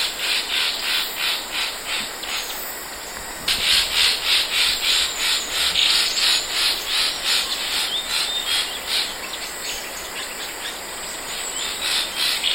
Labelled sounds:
Maroon-breasted Philentoma (Philentoma velata)
- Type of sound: call, song
- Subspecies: caesia
- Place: Paya Maga, Sarawak, Borneo, Malaysia
- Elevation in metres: 1200
- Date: 2014-11-01 15:30